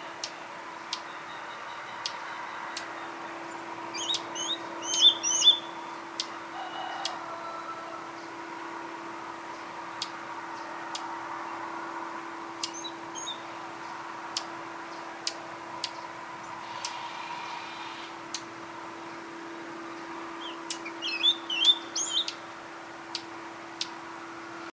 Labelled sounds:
Chiguanco Thrush (Turdus chiguanco)
- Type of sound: song
- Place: Camarones, Florentino Ameghino, Chubut, Argentina
- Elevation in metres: 10
- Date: 2018-02-05 05:30
- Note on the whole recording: From some large conifers about 30ft away. Call at the very end is a Grey-hooded Sierra Finch I think. Same individual as XC415806